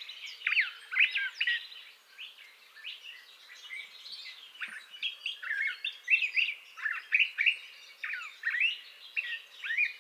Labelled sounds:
Curve-billed Thrasher (Toxostoma curvirostre)